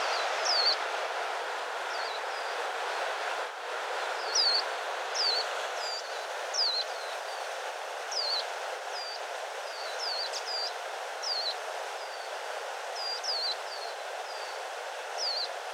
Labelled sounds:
Abyssinian White-eye (Zosterops abyssinicus)
- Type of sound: call
- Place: Wadi Darbat, Dhofar Governorate, Oman
- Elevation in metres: 200
- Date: 2021-11-07 10:00